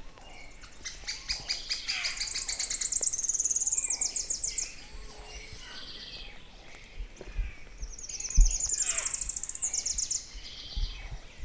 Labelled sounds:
Tropical Parula (Setophaga pitiayumi)
- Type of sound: song